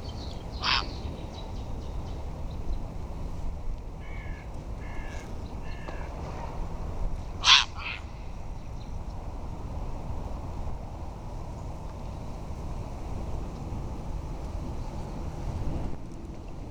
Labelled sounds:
Grey Heron (Ardea cinerea)
- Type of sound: flight call